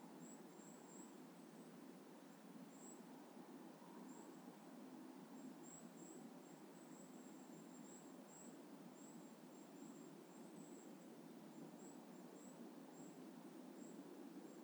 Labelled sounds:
Goldcrest (Regulus regulus)
- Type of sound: call